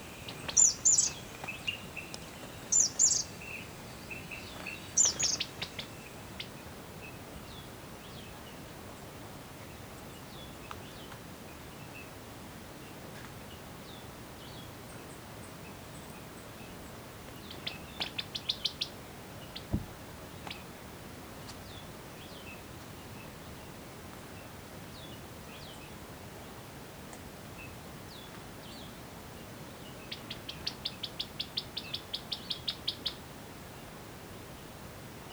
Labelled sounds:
Black-capped Tyrannulet (Phyllomyias nigrocapillus)
- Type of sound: song